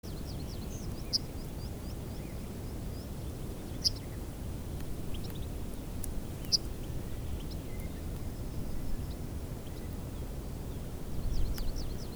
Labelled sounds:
Yellowhammer (Emberiza citrinella)
- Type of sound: call
- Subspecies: erythrogenys
- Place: Sterlibashevskiy rayon, Respublika Bashkortostan, Russian Federation
- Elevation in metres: 440
- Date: 2016-05-04 04:30